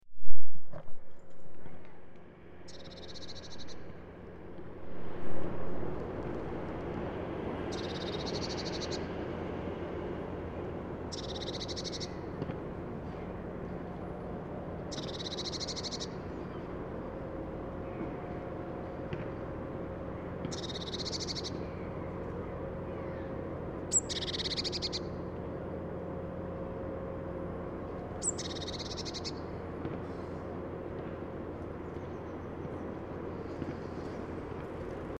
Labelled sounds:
Eurasian Blue Tit (Cyanistes caeruleus)
- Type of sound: call, subsong
- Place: Парк Темза Бар'єр (near London), Greater London, England, United Kingdom
- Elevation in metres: 10
- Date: 2019-01-19 11:30